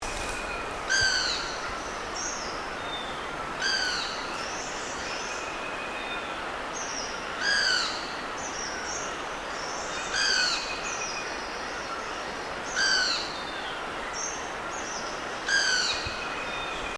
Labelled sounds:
Great Barbet (Psilopogon virens)
- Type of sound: song
- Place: Bompu, Arunachal Pradesh, India
- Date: 2009-02-16